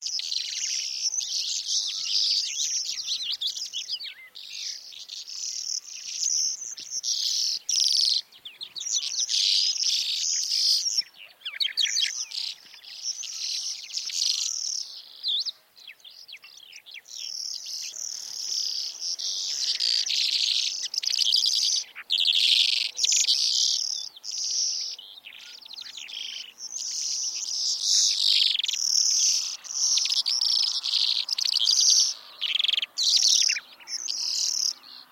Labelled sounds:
Calandra Lark (Melanocorypha calandra)
- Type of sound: song
- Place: Oualidia, Morocco
- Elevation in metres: 0
- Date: 2012-05-02 06:00